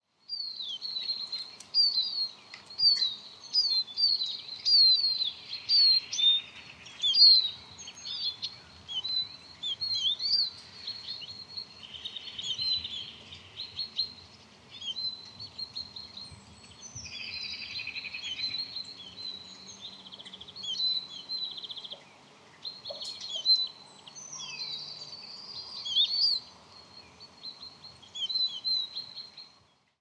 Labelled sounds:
Eurasian Siskin (Spinus spinus)
- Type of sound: flight call
- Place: Bådahällan, Umeå Municipality, Västerbotten County, Sweden
- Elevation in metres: 0
- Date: 2023-04-07 10:00